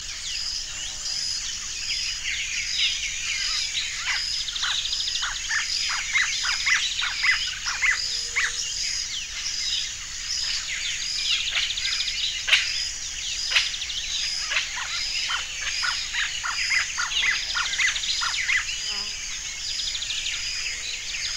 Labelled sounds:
Jet Antbird (Cercomacra nigricans)
- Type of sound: call
- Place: Boca de Macareo, Delta Amac, Venezuela
- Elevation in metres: 20
- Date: 2003-08-03 18:00
- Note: ID certainty 100%. (Archiv. tape 175 side B track 23 seq. A)